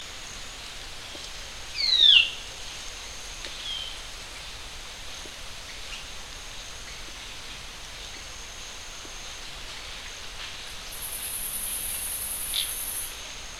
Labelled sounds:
Crimson-hooded Manakin (Pipra aureola)
- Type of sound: song
- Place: Finca Vuelta Larga, Sucre, Venezuela
- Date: 2003-07-28 16:00
- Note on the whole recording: ID certainty 100%. (Archiv. tape 172 side B track 37 seq. A)